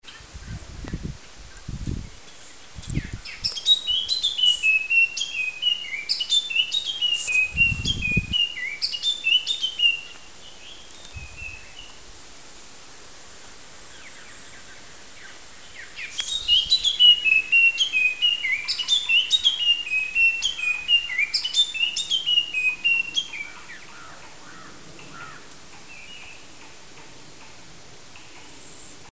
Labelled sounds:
Puff-throated Babbler (Pellorneum ruficeps)
- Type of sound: song
- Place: Matheran, Raigad, Maharashtra, India
- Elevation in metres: 20
- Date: 2016-05-23 08:00
- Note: there were two birds in the recording as one was singing and another was responding to it